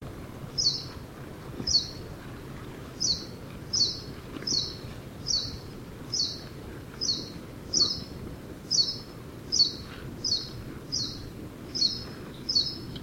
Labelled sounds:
Hume's Leaf Warbler (Phylloscopus humei)
- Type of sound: call
- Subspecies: mandellii
- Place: Doi Ang Khang, North Western Thailand, Thailand
- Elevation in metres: 1400
- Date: 2011-12-06 7:00